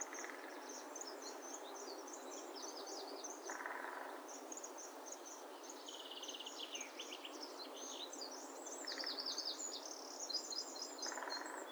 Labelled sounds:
Common Kingfisher (Alcedo atthis)